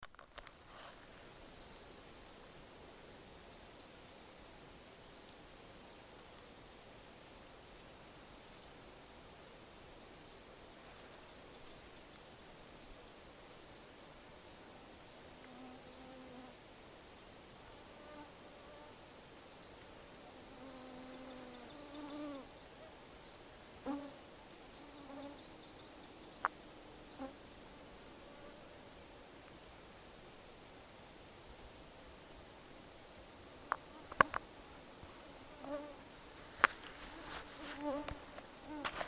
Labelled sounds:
Kamchatka Leaf Warbler (Phylloscopus examinandus)
- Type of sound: call, song
- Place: Bystrinsky District, Kamchatka Krai, Russian Federation
- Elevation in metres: 170
- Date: 2012-06-27 09:00
- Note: I am not sure if that was the call of this specie